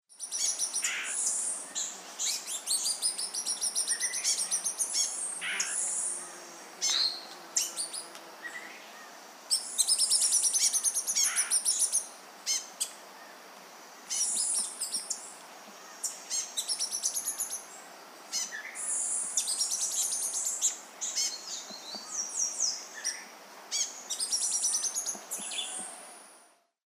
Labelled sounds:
Rufous-headed Tanager (Hemithraupis ruficapilla)
- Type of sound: song
- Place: São José dos Campos, São Paulo, Brazil
- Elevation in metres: 700
- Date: 2011-02-12 10:00